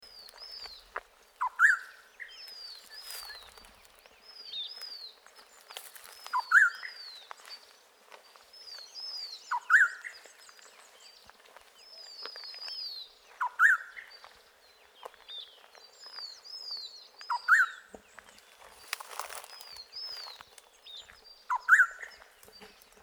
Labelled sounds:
Rusty-cheeked Scimitar Babbler (Erythrogenys erythrogenys)
- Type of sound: song
- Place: pangot uttarakhand, India
- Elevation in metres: 2200
- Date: 2016-04-05 06:30